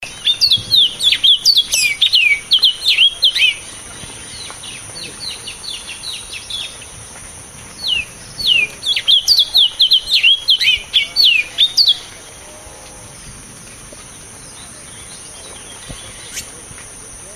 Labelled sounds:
Nicaraguan Seed Finch (Sporophila nuttingi)
- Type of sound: call, song
- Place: Medio Queso wetlands, Los Chiles, Alajuela, Costa Rica
- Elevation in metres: 40
- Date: 2015-05-22 14:00
- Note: No filtering. Natural wetland with scattered trees